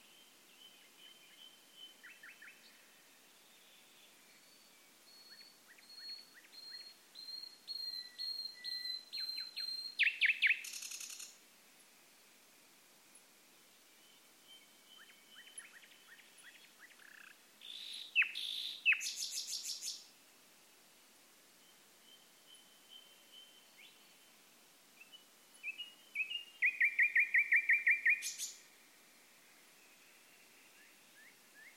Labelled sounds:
Common Nightingale (Luscinia megarhynchos)
- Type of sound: song